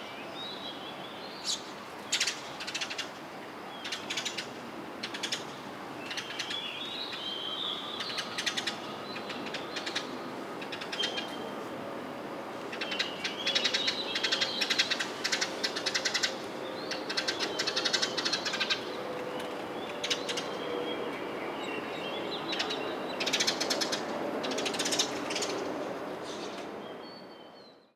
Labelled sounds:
Eurasian Tree Sparrow (Passer montanus)